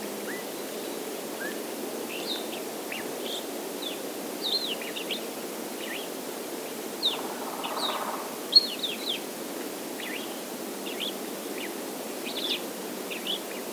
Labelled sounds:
Evening Grosbeak (Hesperiphona vespertina)